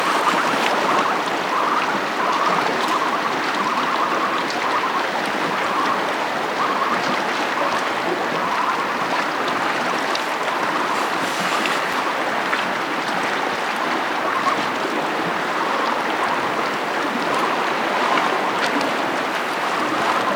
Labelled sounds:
Common Eider (Somateria mollissima)
- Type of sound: begging call, call
- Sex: female
- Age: juvenile
- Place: Jökulsárlón, Iceland
- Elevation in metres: 0
- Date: 2018-08-08 06:00